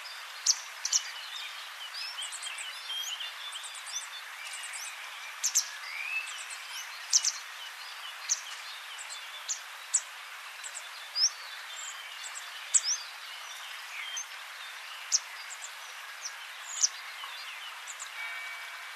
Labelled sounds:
Grey Wagtail (Motacilla cinerea)